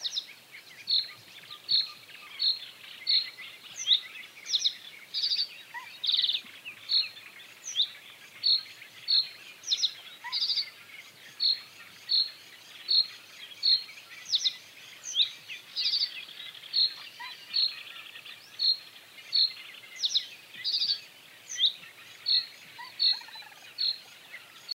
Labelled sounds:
Little Crake (Zapornia parva)
- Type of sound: female song